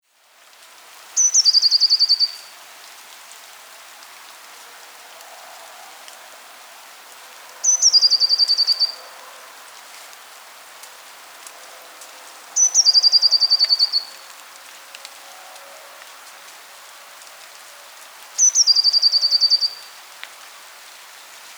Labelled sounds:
Eurasian Blue Tit (Cyanistes caeruleus)
- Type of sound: song
- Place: Naturpark Stromberg-Heuchelberg, Baden-Württemberg, Germany
- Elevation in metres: 360
- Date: 2015-01-26
- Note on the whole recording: A winter day with temperatures below zero and snowfall - and the tits already announce springtime. I love it! Afternoon in deciduous forest